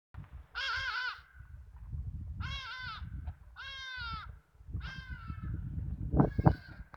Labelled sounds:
Hadada Ibis (Bostrychia hagedash)
- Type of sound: flight call
- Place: kwakilusu, oloitoktok, Kenya
- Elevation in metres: 1400
- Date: 2017-11-23 16:01
- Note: a bird flushed near the road